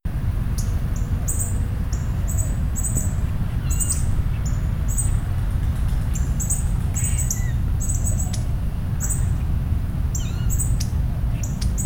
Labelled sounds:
Northern Cardinal (Cardinalis cardinalis)
- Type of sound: begging call, call
- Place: Texas (near Houston), Harris County, Texas, United States
- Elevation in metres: 10
- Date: 2017-07-16 08:58
- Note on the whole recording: The lower, spitty elements are from the adult female, whereas the high, sharper elements are from the juvenile. Two recordings of the same individuals were merged at 1:32. Recording was normalized to -3 dB